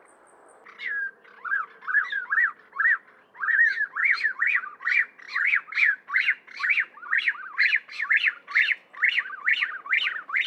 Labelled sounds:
Stone Partridge (Ptilopachus petrosus)
- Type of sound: song